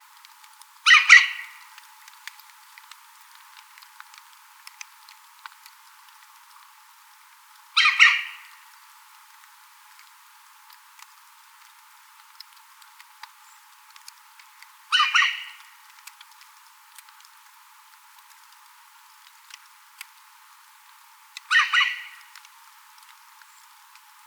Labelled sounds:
European Green Woodpecker (Picus viridis)
- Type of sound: call
- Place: Augsburg-Siebentischwald-near Siebenbrunn, Germany
- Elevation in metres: 490
- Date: 2013-01-12 09:00
- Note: In mixed forest in snowing weather